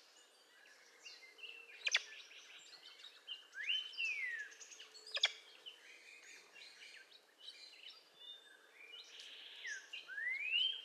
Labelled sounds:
Cinnamon-bellied Saltator (Saltator grandis)